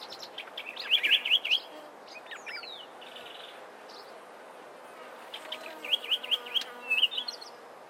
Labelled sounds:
African Yellow Warbler (Iduna natalensis)
- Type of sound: call
- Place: Barkly East, Drakensberg District, Eastern Cape, South Africa
- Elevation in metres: 1900
- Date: 2016-10-23 18:00